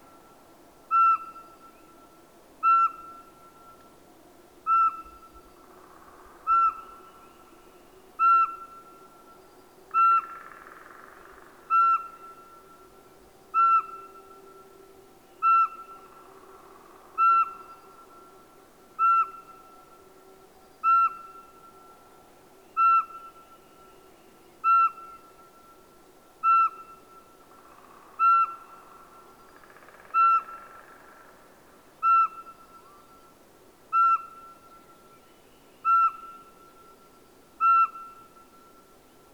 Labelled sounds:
Eurasian Pygmy Owl (Glaucidium passerinum)
- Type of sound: song